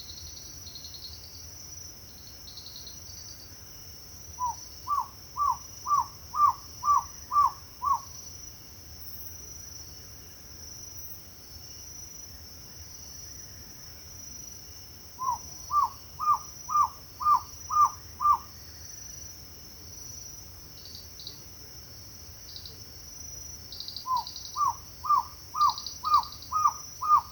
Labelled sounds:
African Barred Owlet (Glaucidium capense)
- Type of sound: call